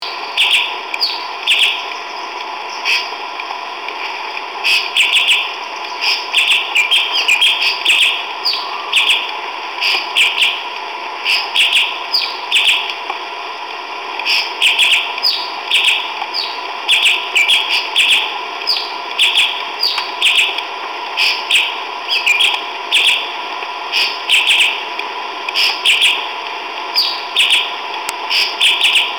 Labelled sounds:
Orange-bellied Leafbird (Chloropsis hardwickii)
- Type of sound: call
- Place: Demoso (near Ngwe Taung), Loikaw, Kayah State, Myanmar
- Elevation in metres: 900
- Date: 2016-04-21 14:00